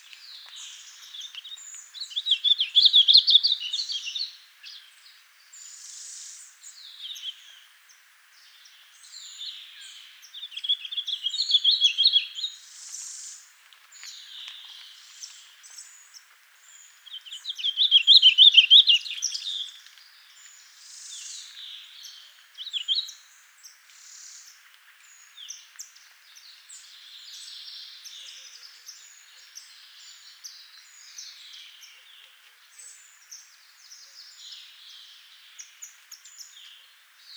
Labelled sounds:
Painted Whitestart (Myioborus pictus)
- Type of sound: song